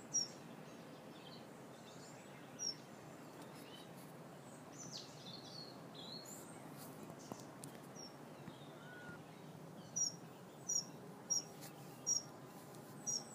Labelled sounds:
Dunnock (Prunella modularis)
- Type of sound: call